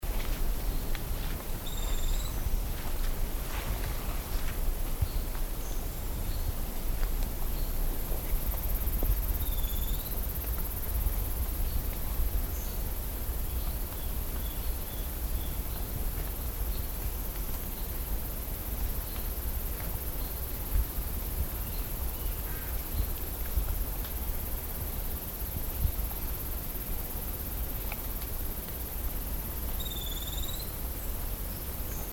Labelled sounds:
Chestnut-crowned Becard (Pachyramphus castaneus)
- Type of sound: song
- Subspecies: castaneus
- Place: Parque Nacional Itatiaia (Hotel Simon), Rio de Janeiro, Brazil
- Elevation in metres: 1080
- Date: 2004-02-25